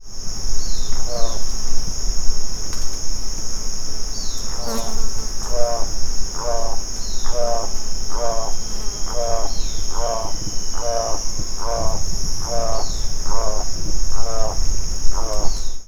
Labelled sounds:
Spot-billed Toucanet (Selenidera maculirostris)
- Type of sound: song
- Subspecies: maculirostris
- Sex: male
- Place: General Manuel Belgrano, Misiónes, Argentina
- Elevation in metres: 240
- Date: 2016-04-09 09:00
- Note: A media altura posado en la bifurcación de unos gajos, visible, confiado. Algo de viento perjudica la grabación